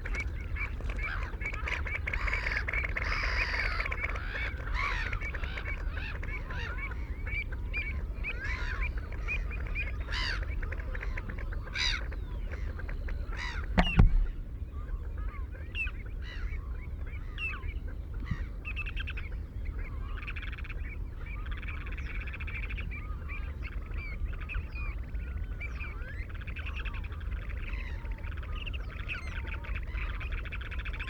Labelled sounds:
Pied Avocet (Recurvirostra avosetta)